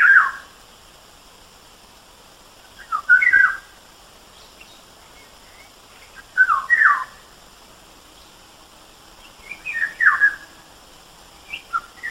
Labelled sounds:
Eurasian Golden Oriole (Oriolus oriolus)
- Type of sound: song